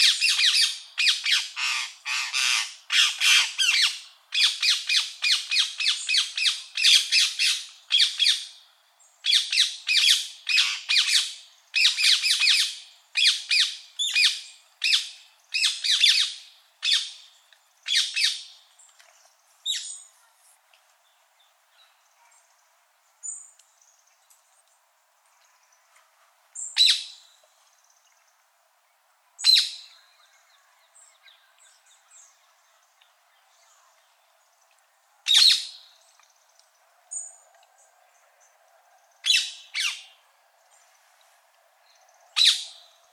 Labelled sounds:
Rose-ringed Parakeet (Psittacula krameri)
- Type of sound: call